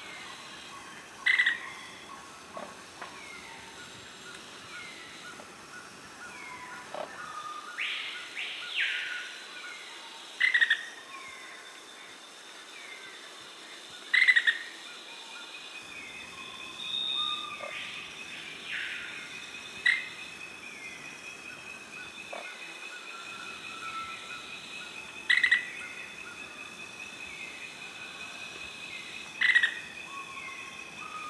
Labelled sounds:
Flammulated Bamboo Tyrant (Hemitriccus flammulatus)